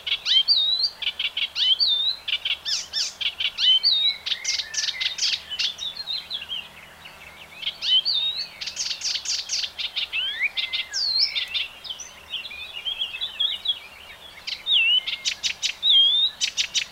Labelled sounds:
Icterine Warbler (Hippolais icterina)
- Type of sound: song